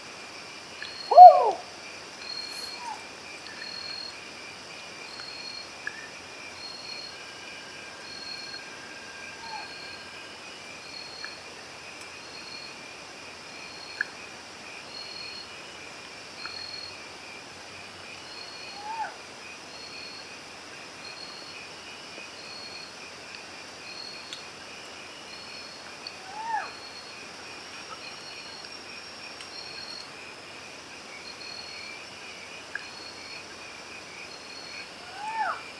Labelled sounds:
Black-banded Owl (Strix huhula)
- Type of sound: song
- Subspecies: huhula
- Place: Rio Quente, Goiás, Brazil
- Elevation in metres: 700
- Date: 2019-05-24 21:02